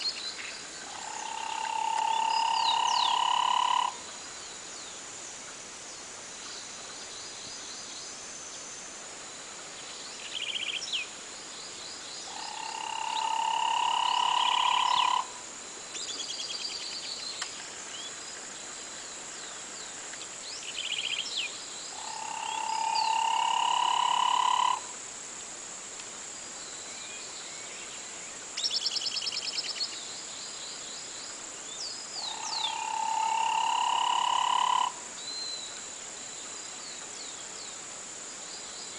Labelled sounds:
White-breasted Tapaculo (Eleoscytalopus indigoticus)
- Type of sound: song
- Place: Vidal Ramos, Santa Catarina, Brazil
- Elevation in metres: 360
- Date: 2011-10-23 07:55